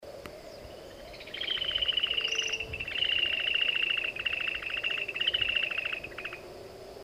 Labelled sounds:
Krattrikse (Laterallus viridis)
- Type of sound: song
- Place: Parauapebas, Para, Brazil
- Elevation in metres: 550
- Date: 2011-08-25 10:30